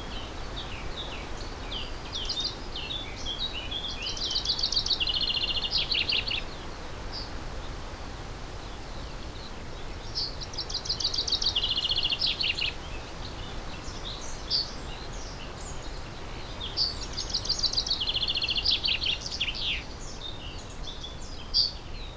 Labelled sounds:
Common Chaffinch (Fringilla coelebs)
- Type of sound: song